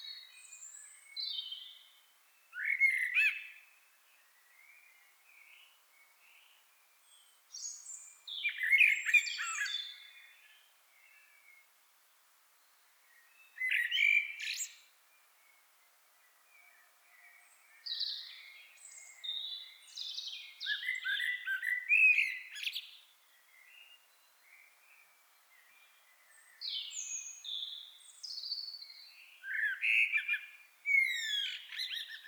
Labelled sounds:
Common Blackbird (Turdus merula)
- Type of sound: dawn song